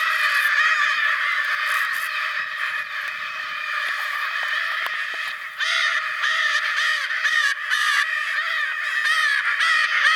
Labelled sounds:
Lear's Macaw (Anodorhynchus leari)
- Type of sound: call
- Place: Estação Biológica de Canudos, Canudos-BA, Bahia, Brazil
- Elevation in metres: 500
- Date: 2022-03-23 6:20
- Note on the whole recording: Calls from two pairs perched about 20 meters away, perched on top edge of the canyon wall